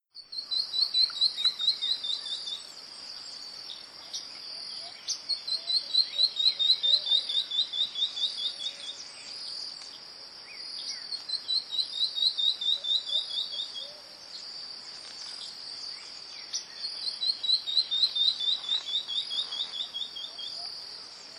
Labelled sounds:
Dusky Leaftosser (Sclerurus obscurior)
- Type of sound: Variação de canto, song
- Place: Estrada da Fazenda, Ubatuba, São Paulo, Brazil
- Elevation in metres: 10
- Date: 2017-10-08 06:15
- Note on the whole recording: Indivíduo ouvido à certa distância vocalizando no interior da floresta pantanosa de Restinga , no bairro Fazenda da Caixa , em Ubatuba-SP . Ao tocar o playback , a ave atravessou a estrada num vôo e pousou na minha frente , entre os emaranhados de cipó e outras plantas , onde represa um pequeno córrego florestal , tornando o solo do local muito úmido . Ficou por alguns minutos vocalizando à meia altura , cerca de 1 metro do solo , e vez ou outra mudava de galho . Apresentou este canto com ligeira variação nas ultimas notas , em resposta ao playback , indicando possível advertência contra invasor em seu território ou apelo à alguma provável fêmea . Eu pretendia gravá-lo por mais tempo , mas uma pessoa vinha caminhando pela estrada e tive que terminar a gravação . Não pude observar displays ou movimentos exagerados , a ave parecia tranquila em seu poleiro . Era um dia nublado , e no momento havia pouca luz